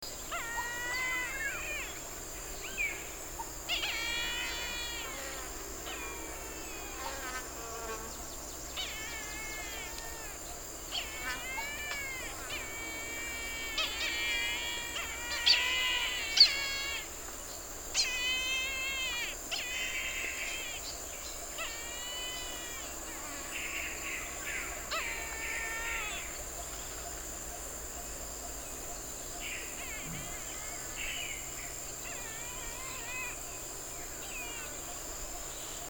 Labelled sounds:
Brahminy Kite (Haliastur indus)
- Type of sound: call
- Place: Kuala Selangor, Selangor, Malaysia
- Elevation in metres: 20
- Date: 2014-02-10 16:00
- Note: A group of birds circling low